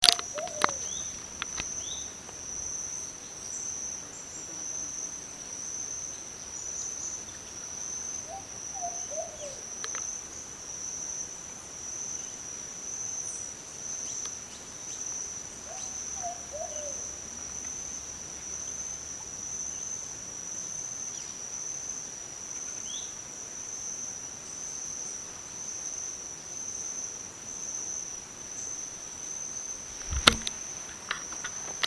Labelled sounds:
Plumbeous Pigeon (Patagioenas plumbea)
- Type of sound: song
- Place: Las Tangaras, Choco, Colombia
- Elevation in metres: 1700
- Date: 2015-12-23 11:00